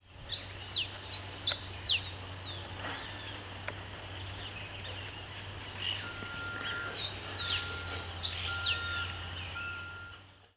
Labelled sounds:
Black-and-rufous Warbling Finch (Poospiza nigrorufa)
- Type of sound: song
- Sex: male
- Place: Laguna del Diario, Maldonado, Uruguay
- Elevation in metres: 10
- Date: 2011-12-22